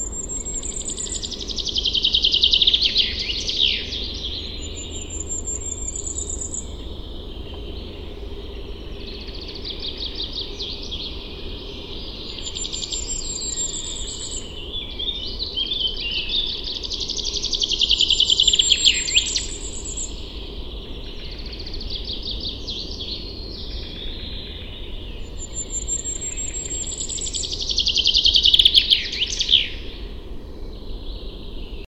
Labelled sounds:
Common Firecrest (Regulus ignicapilla)
- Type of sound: song